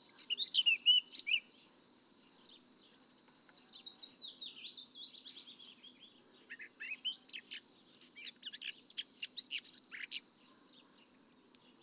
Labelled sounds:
Eurasian Blackcap (Sylvia atricapilla)
- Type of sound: song